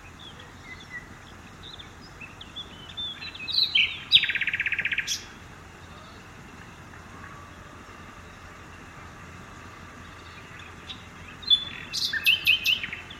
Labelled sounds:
Common Nightingale (Luscinia megarhynchos)
- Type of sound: song